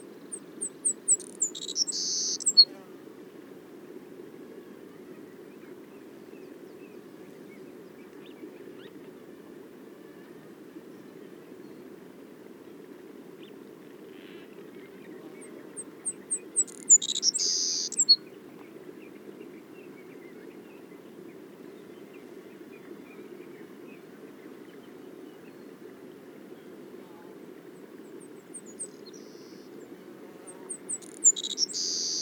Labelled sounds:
Savannah Sparrow (Passerculus sandwichensis)
- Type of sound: song